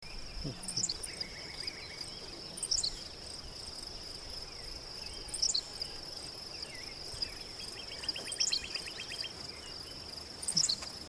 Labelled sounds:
Henslow's Sparrow (Centronyx henslowii)
- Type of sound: song
- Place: United States Montague, MA, United States
- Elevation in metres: 72
- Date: 2009-01-07 15:00